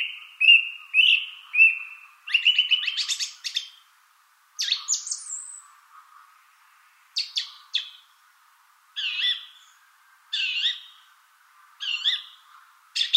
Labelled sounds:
Song Thrush (Turdus philomelos)
- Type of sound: song